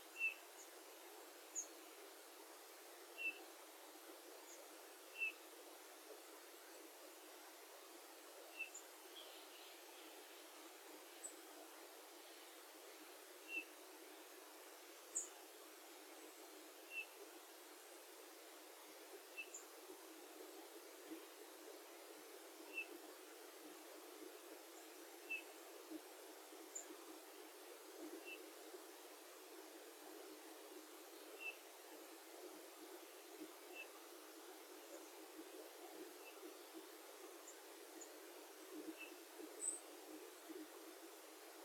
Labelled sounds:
Eurasian Bullfinch (Pyrrhula pyrrhula)
- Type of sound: call